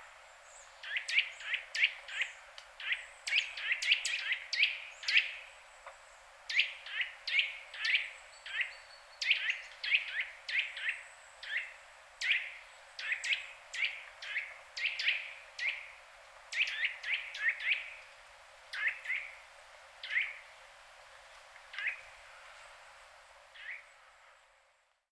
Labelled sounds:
Eurasian Nuthatch (Sitta europaea)
- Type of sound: call